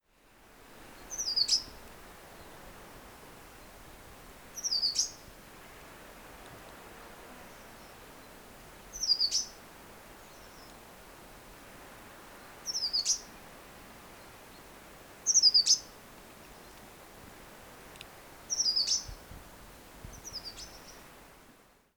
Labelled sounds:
African Blue Tit (Cyanistes teneriffae)
- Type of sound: call
- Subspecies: ultramarinus
- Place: Forêt de Rafraf, Rafraf, Ras Jebel, Gouvernorat de Bizerte, Tunisia
- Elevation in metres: 40
- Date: 2015-11-12 10:40